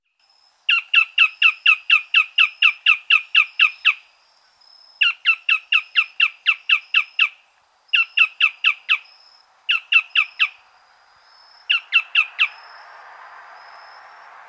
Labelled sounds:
White-crowned Tapaculo (Scytalopus atratus)
- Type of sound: song
- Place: Abra Patricia road, San Martín, Peru
- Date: 2007-12-29 15:45
- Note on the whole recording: ID certainty 100%. (Archiv. tape 523 side A track 147 seq. A)